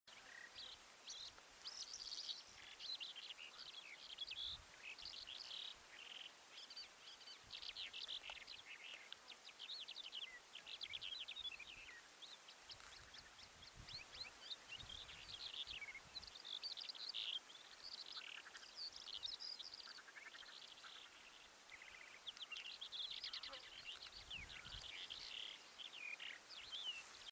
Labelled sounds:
Calandra Lark (Melanocorypha calandra)
- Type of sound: song
- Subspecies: psammochroa
- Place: Kyzylkol Lake, Kazakhstan
- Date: 2009-05-05 12:00